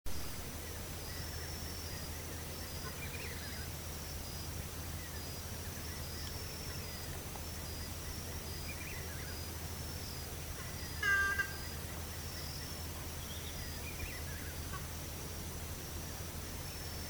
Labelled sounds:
Sharp-tailed Ibis (Cercibis oxycerca)
- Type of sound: Call?
- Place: vereda El Delirio, Orocue, Casanare, Colombia
- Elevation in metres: 130
- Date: 2011-07-15 17:10